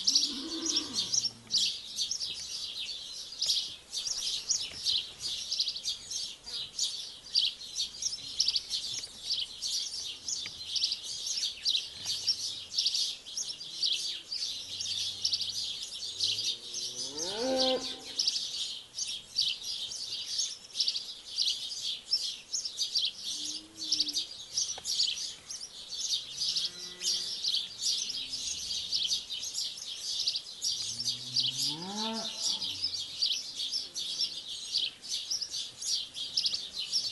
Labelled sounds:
House Sparrow (Passer domesticus)